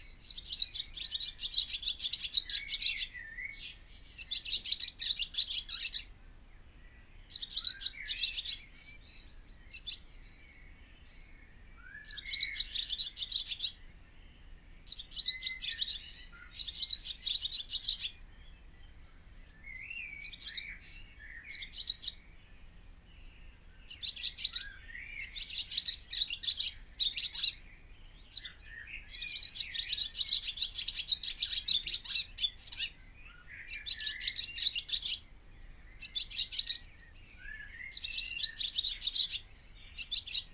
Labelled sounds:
Barn Swallow (Hirundo rustica)
- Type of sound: song